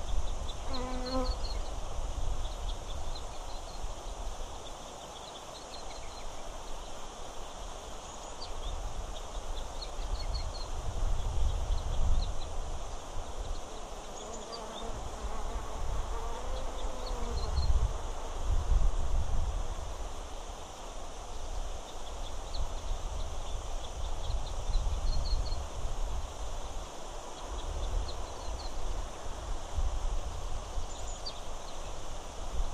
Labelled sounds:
Red Crossbill (Loxia curvirostra)